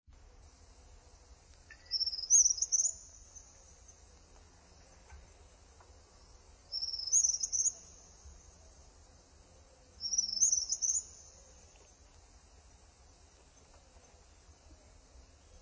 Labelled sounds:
Tropical Kingbird (Tyrannus melancholicus)
- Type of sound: song
- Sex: female, male
- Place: Estancia La Candelaria, Buenos Aires, Argentina
- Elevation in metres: 30
- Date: 1979-03-17 18:30
- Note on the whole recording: Evening songs of two flycatchers of unknown sex. Perched on treetops. By the end of March there were no longer seen at this locality